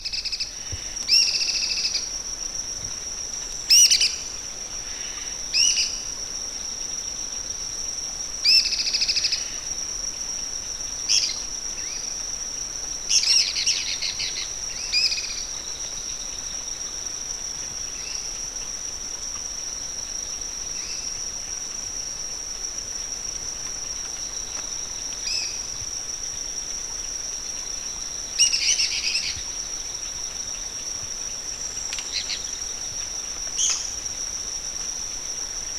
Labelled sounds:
Cliff Flycatcher (Hirundinea ferruginea)
- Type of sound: song
- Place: Ministerio road, Napo, Ecuador
- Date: 2006-02-15 16:00
- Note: ID certainty 100%. (Archiv. tape 192 side A track 29 seq. A)